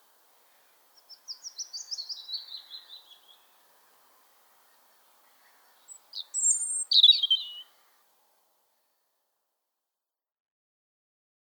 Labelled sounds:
European Robin (Erithacus rubecula)
- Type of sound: song